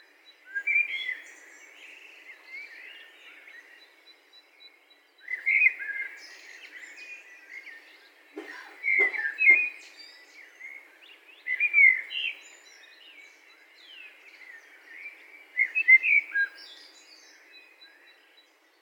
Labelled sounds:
Common Blackbird (Turdus merula)
- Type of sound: song